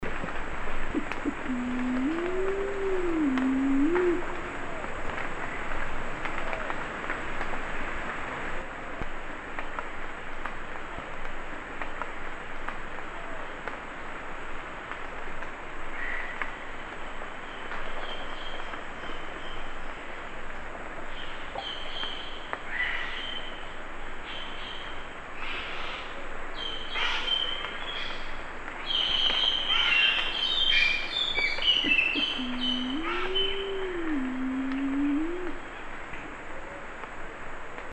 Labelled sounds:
Purple-tailed Imperial Pigeon (Ducula rufigaster)
- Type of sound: song
- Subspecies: rufigaster
- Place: Kwatu Lodge (clearing location), Ketu River (Elevala River tributary), Western Province, Papua New Guinea
- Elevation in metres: 40
- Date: 2015-07-26 10:42